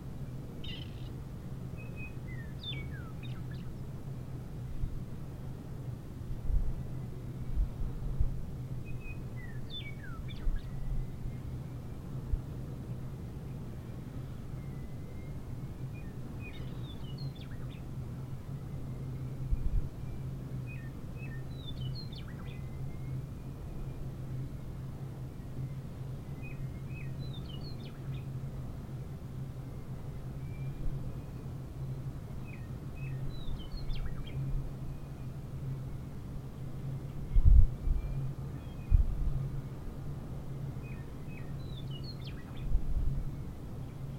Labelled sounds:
Western Meadowlark (Sturnella neglecta)